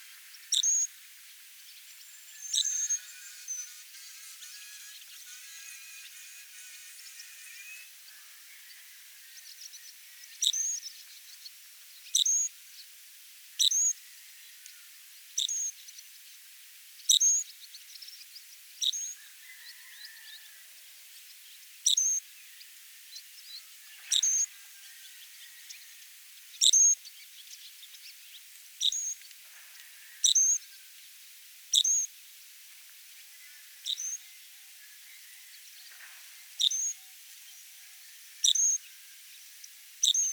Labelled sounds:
Loggerhead Shrike (Lanius ludovicianus)
- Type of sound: song